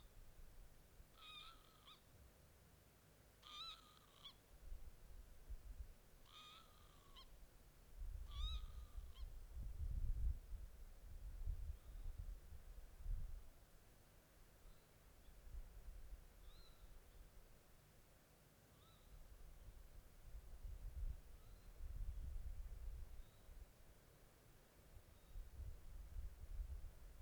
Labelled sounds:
Northern Lapwing (Vanellus vanellus)
- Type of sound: nocturnal flight call